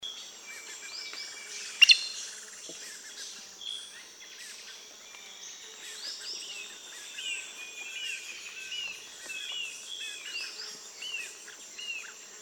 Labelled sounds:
Black-necked Aracari (Pteroglossus aracari)
- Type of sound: call
- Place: TI Coatá-Laranjal, south of Borba, AM, Brazil
- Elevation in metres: 30
- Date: 2004-08-15 07:19
- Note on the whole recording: terra firme forest - natural calls by single bird, perched and then in flight